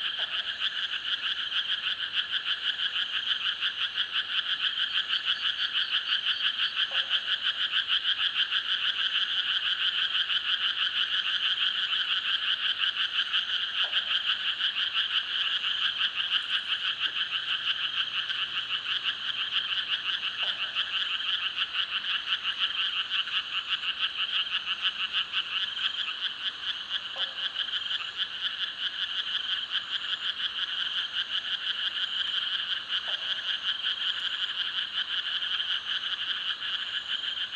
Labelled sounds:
Broad-palmed Frog (Litoria latopalmata)
- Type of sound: advertisement call